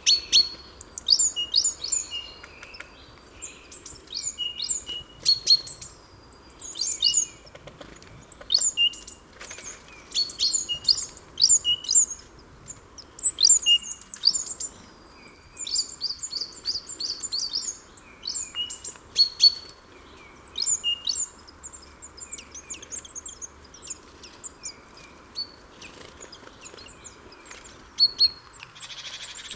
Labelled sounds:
Great Tit (Parus major)
- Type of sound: lekking/play